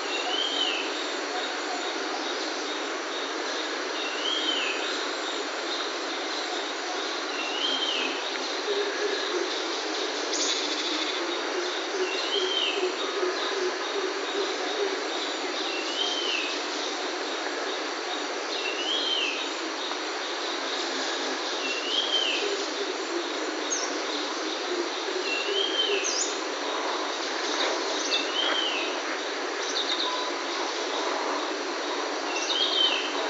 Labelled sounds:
Puff-throated Babbler (Pellorneum ruficeps)
- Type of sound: song